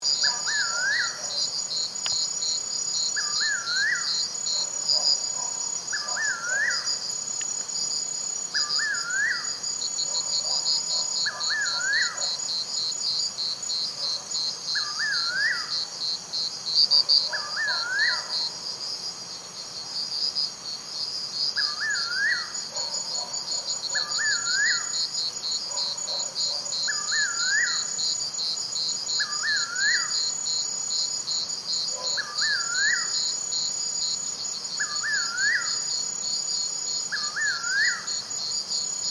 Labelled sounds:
Yucatan Nightjar (Antrostomus badius)
- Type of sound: song
- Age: adult
- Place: Coba, Tulum Municipality, Quintana Roo, Mexico
- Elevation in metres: 10
- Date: 2023-03-24 22:30
- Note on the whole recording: about 20m away in dry forest